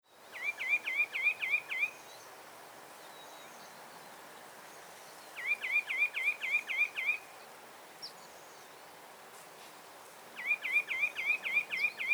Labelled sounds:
White-breasted Nuthatch (Sitta carolinensis)
- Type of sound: song
- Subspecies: aculeata
- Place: Black Dimond Mines RP, Antioch, Contra Costa County, California, United States
- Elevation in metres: 260
- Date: 2020-03-05 15:00
- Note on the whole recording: Part of 5 minute recording. No other WBNU were observed while the bird sang. Vocalizing from tall tree at the edge of grassland. Edited in Audacity for High Pass Filter